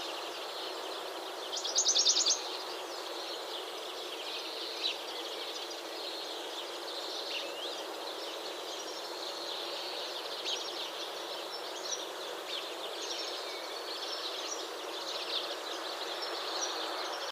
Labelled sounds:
Western Bonelli's Warbler (Phylloscopus bonelli)
- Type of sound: song